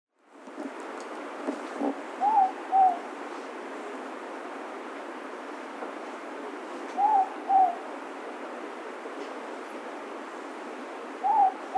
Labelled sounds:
Morepork (Ninox novaeseelandiae)
- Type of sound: song
- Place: Barrytown, Buller District, West Coast, New Zealand
- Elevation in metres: 10
- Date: 2016-11-17 22:00
- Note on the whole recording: Natural vocalization from unseen individual from edge of lowland podocarp forest on steep slope above creek. Tour group talking in background